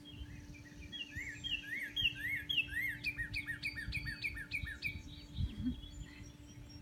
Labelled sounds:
Northern Cardinal (Cardinalis cardinalis)
- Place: Union Township (near Cincinnati), Clermont County, Ohio, United States
- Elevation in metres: 280
- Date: 2022-05-29 9:45